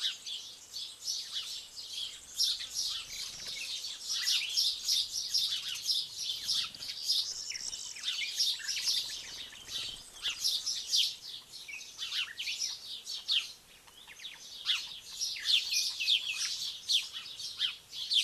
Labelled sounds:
House Sparrow (Passer domesticus)